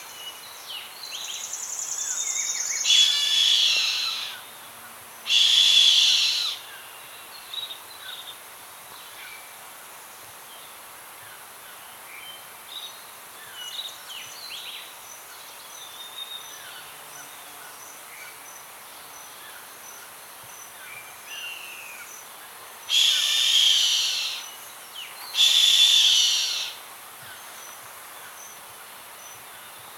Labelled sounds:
Grey-backed Hawk (Pseudastur occidentalis)
- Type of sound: call
- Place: Colibri Trail, Rio Ayampe Reserve, Manabí Province, Ecuador
- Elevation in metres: 30
- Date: 2021-12-24 08:00